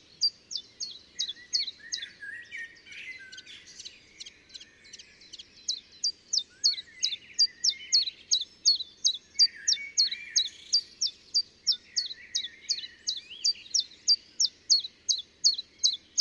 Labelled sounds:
Common Chiffchaff (Phylloscopus collybita)
- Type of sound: song